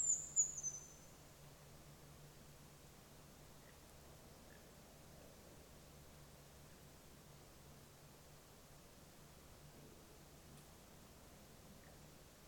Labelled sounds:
Hazel Grouse (Tetrastes bonasia)
- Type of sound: song